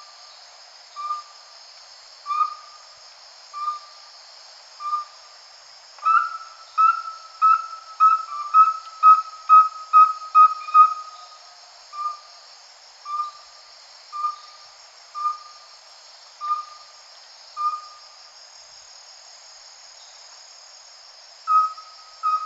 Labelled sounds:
Rusty-belted Tapaculo (Liosceles thoracicus)
- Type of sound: song